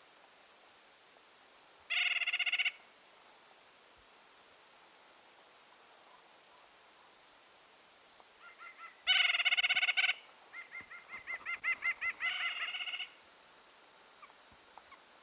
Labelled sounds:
White-breasted Nuthatch (Sitta carolinensis)